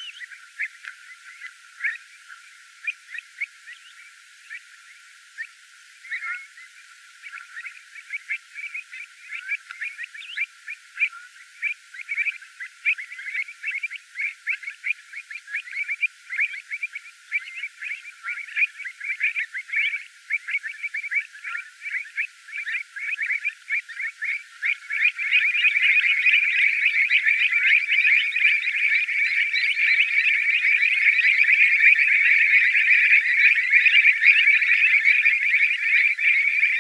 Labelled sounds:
Pied Avocet (Recurvirostra avosetta)